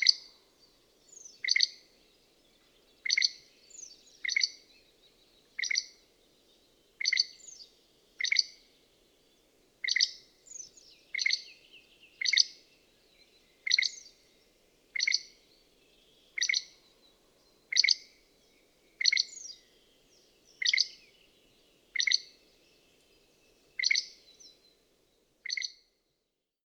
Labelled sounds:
Great Grey Shrike (Lanius excubitor)
- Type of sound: song